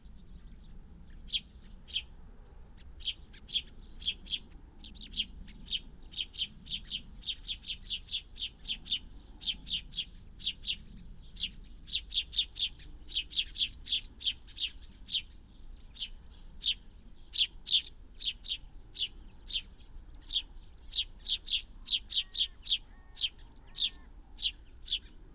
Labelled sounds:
Eurasian Tree Sparrow (Passer montanus)
- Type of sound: call